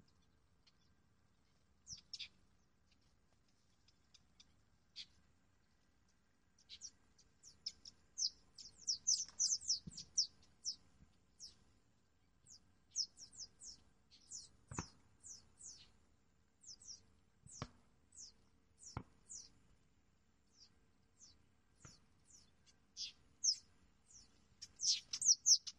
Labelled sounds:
Black-headed Weaver (Ploceus melanocephalus)